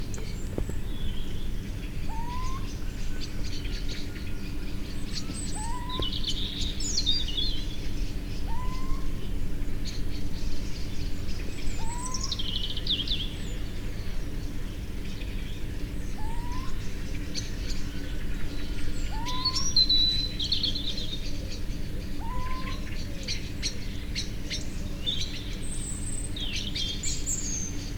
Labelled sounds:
Little Owl (Athene noctua)
- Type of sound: call
- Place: Ryedale District (near Helperthorpe), North Yorkshire, England, United Kingdom
- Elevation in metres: 80
- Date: 2018-01-14 07:42